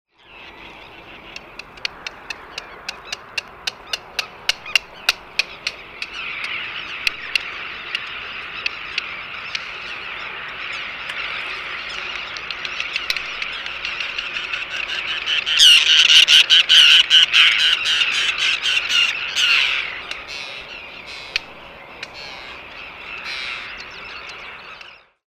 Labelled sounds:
Forster's Tern (Sterna forsteri)
- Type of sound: flight call
- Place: Bolsa Chica Ecological Preserve, Huntington Beach, Orange County, California, United States
- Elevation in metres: 0
- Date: 2015-04-07 06:39